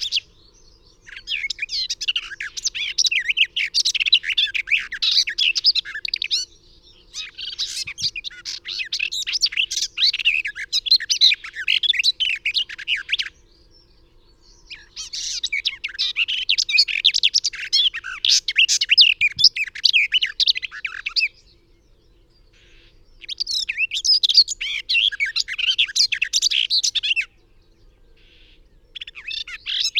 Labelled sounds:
Garden Warbler (Sylvia borin)
- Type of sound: song